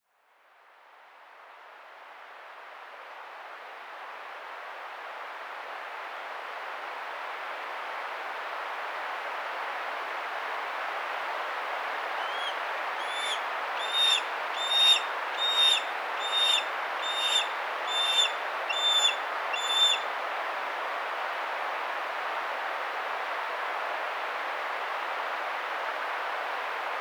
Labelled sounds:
Harris's Hawk (Parabuteo unicinctus)
- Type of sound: call, duet
- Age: adult, juvenile
- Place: Puente Rio Colorado - San Jose de Maipo - RM - Chile, Chile
- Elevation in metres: 900
- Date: 2022-03-22 08:00